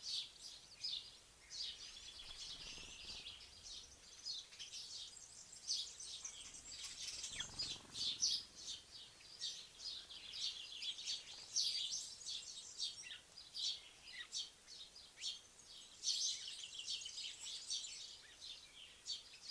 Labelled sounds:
House Sparrow (Passer domesticus)